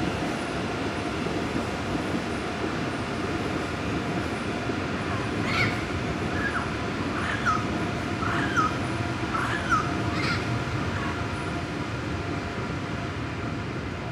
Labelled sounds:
Yellow-headed Amazon (Amazona oratrix)
- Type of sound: call